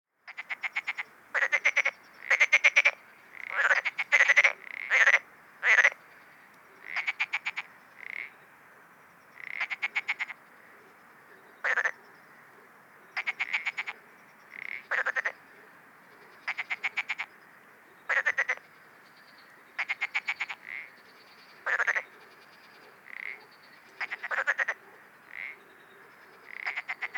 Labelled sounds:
Marsh Frog (Pelophylax ridibundus)
- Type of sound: advertisement call
- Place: Saint-Marcel-Campes, Tarn, Occitanie, France
- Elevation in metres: 170
- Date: 2024-03-23 21:25